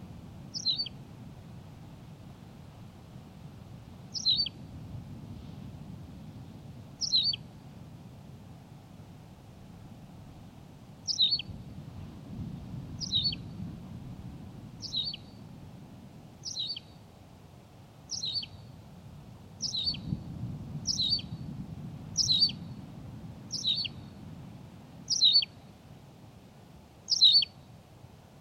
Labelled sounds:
Tawny Pipit (Anthus campestris)
- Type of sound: song